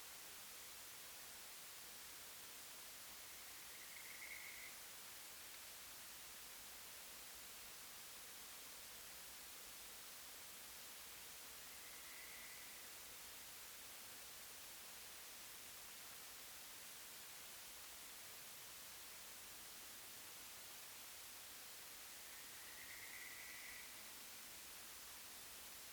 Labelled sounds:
Western Barn Owl (Tyto alba)
- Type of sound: nocturnal flight call